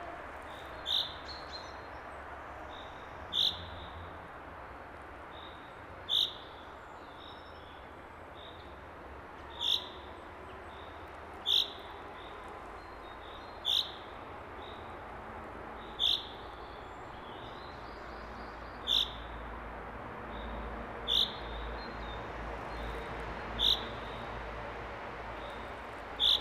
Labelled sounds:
Common Chaffinch (Fringilla coelebs)